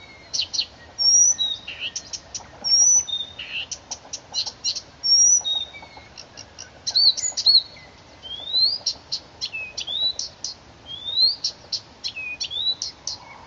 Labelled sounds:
Blyth's Reed Warbler (Acrocephalus dumetorum)
- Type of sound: song